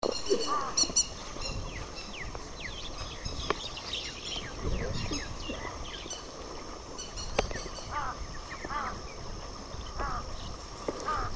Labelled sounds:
River Lapwing (Vanellus duvaucelii)
- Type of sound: alarm call
- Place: Nameri NP, India
- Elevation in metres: 190
- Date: 2016-04-27 16:00
- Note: Bird on river bank